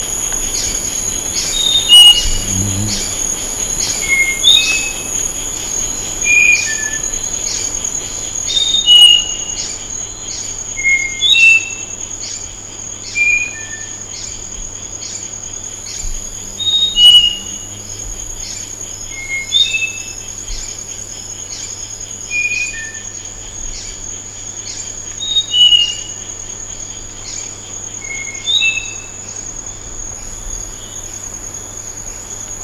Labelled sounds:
Yellow-throated Nightingale-Thrush (Catharus dryas)
- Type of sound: song
- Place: Bilsa Research Station, Ecuador
- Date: 2002-10-09 17:18
- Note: Perch height 20 m. Distance to mike: 35 m. series of songs by single male. Habitat: Evergreen foothill forest. Ref: EC04B269